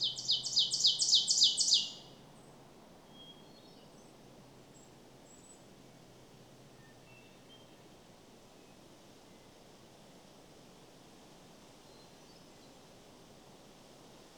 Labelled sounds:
Ovenbird (Seiurus aurocapilla)
- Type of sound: song